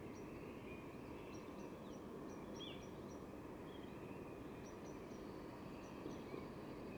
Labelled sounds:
Little Ringed Plover (Charadrius dubius)
- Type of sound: flight call, nocturnal flight call
- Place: Leno, Provincia di Brescia, Lombardia, Italy
- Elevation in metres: 70
- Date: 2023-03-10 02:30
- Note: I am not sure about these calls. Golden plover? Eurasian oystercatcher? What do you think? Thanks in advance